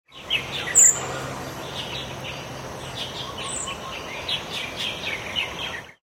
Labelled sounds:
Pale Thrush (Turdus pallidus)
- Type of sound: call
- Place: National Taiwan University, Taipei City, Taiwan
- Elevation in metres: 50
- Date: 2010-02-25 06:45
- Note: sight confirmed, 2 individuals